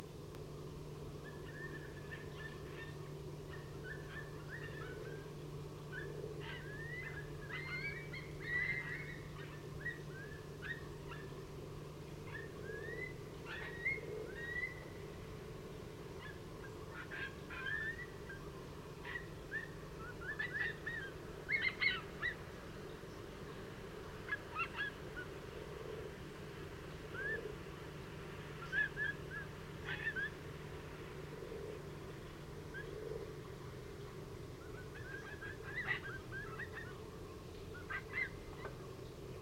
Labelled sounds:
Eurasian Curlew (Numenius arquata)
- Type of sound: nocturnal flight call
- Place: Wendlohstraße (near Hamburg), Hamburg, Germany
- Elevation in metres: 10
- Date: 2021-04-18 02:30